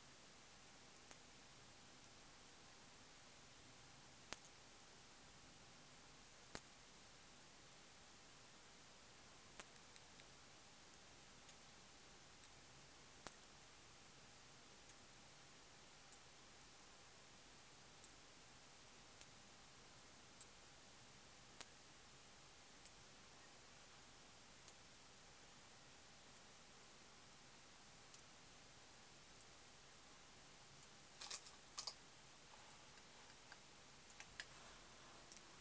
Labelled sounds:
Speckled Bush-cricket (Leptophyes punctatissima)
- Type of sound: calling song